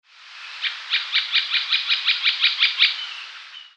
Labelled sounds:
Dot-fronted Woodpecker (Veniliornis frontalis)
- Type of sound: call
- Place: Acambuco, Tartagal, Salta, Argentina
- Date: 2005-01-10